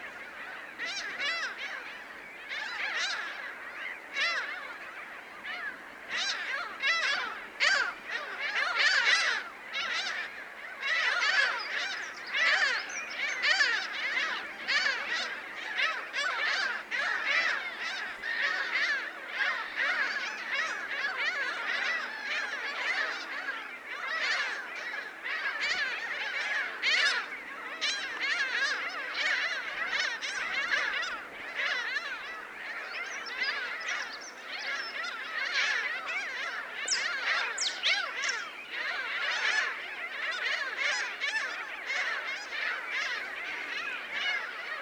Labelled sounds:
Mediterranean Gull (Ichthyaetus melanocephalus)
- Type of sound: flight call